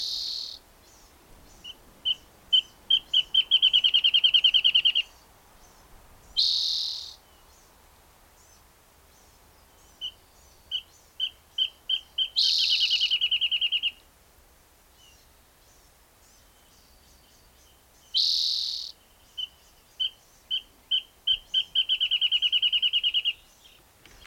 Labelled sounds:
Wrentit (Chamaea fasciata)
- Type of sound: song
- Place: Blue Ridge Road, Solano County, California, United States
- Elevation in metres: 800
- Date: 2017-05-05 06:00